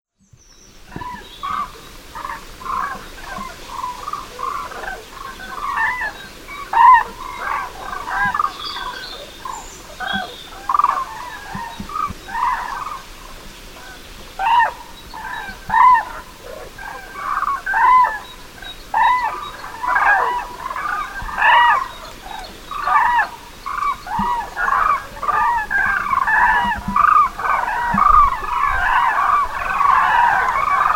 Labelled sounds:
Common Crane (Grus grus)
- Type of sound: flight call
- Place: Bocchigliero, Provincia di Cosenza, Calabria, Italy
- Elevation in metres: 900
- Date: 2019-03-03 10:46